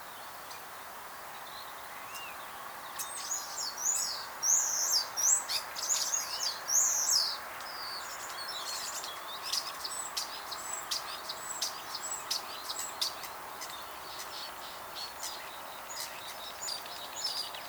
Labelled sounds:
Common Starling (Sturnus vulgaris)